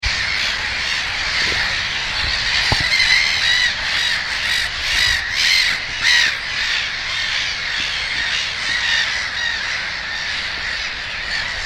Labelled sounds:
Black-headed Gull (Chroicocephalus ridibundus)
- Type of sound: call
- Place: Brateyevo (near Moskva), Moskva, Moscow, Russian Federation
- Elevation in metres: 110
- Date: 2019-03-30 10:00